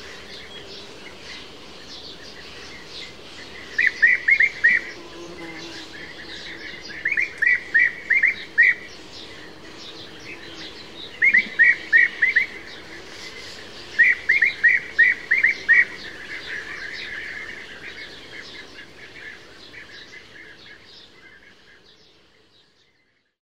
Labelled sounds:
European Bee-eater (Merops apiaster)
- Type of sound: call